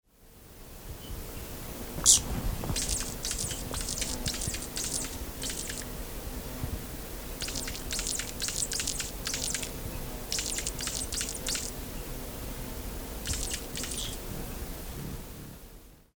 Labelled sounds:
Tyrian Metaltail (Metallura tyrianthina)
- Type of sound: call, song
- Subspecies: quitensis
- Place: Esmeraldas: Cayapachupa, Cordillera de Toisán, Cotacachi-Cayapas Ecological Reserve, Ecuador
- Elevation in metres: 3200